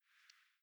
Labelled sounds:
Grey-flanked Cinclodes (Cinclodes oustaleti)
- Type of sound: call
- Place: Punta Pelluco - Puerto Montt - Región de los Lagos - Chile, Chile
- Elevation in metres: 20
- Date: 2016-05-30 11:00